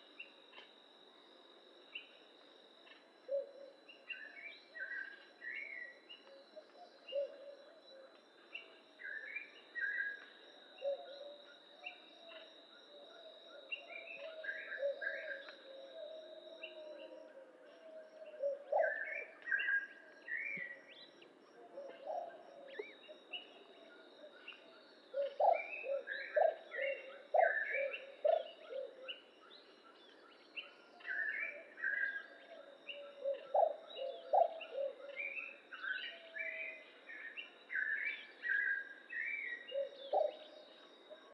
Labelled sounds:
Russet-crowned Motmot (Momotus mexicanus)
- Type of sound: call